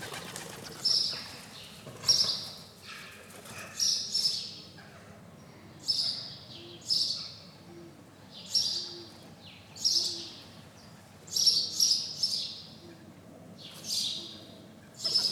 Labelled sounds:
House Sparrow (Passer domesticus)
- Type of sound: call